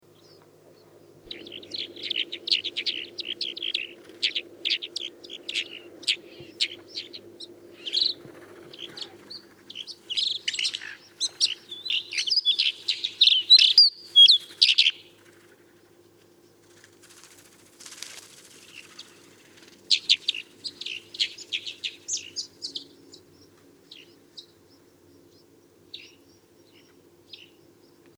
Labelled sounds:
Alpine Accentor (Prunella collaris)
- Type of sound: call, song
- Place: Karwendelspitze, Mittenwald, Upper Bavaria, Bavaria, Germany
- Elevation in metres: 2300
- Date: 2014-07-06 07:00